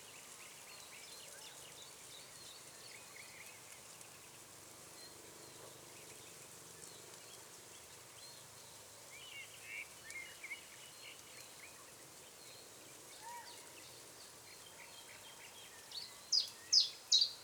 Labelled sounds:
Common Chiffchaff (Phylloscopus collybita)
- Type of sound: song